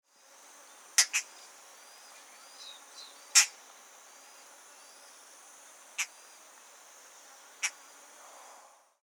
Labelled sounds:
Black-backed Barbet (Lybius minor)
- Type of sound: call
- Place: Mutinondo Wilderness area, Northern Province, Zambia
- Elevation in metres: 1500
- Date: 2021-05-08